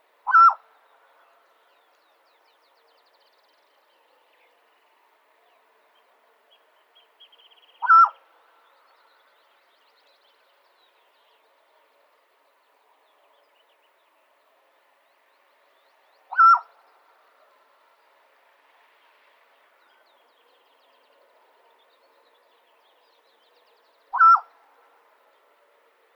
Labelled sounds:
Mountain Quail (Oreortyx pictus)
- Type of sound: song